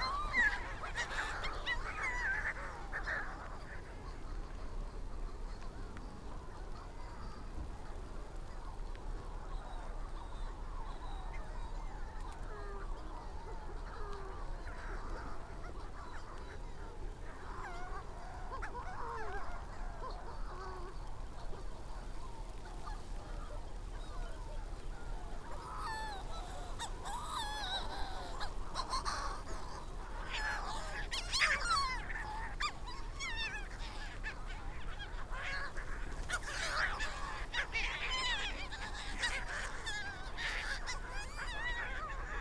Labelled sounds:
Manx Shearwater (Puffinus puffinus)
- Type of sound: call